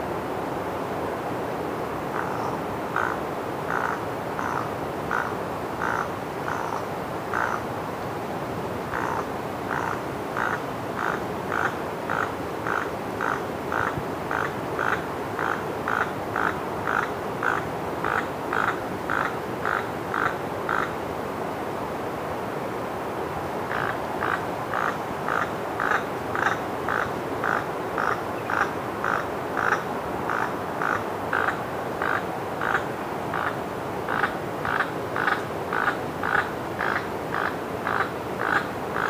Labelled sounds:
Yellow-browed Toucanet (Aulacorhynchus huallagae)
- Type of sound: song